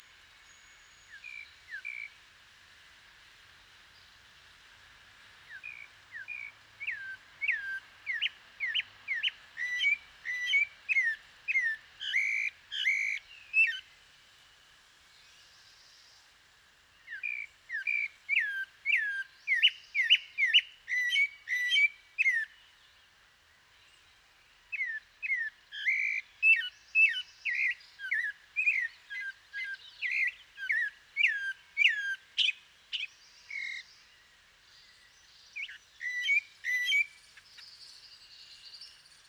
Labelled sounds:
Clay-colored Thrush (Turdus grayi)
- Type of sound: song
- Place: MEX, Oax, oaxaca Jardin Botanico, Mexico
- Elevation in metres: 1600
- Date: 2021-03-27 19:00